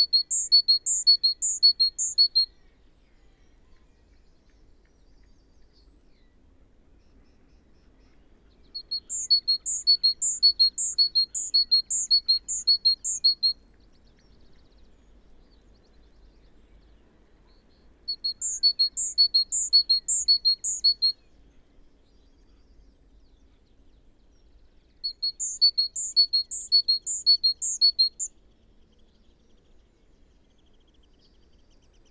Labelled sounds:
Great Tit (Parus major)
- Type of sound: song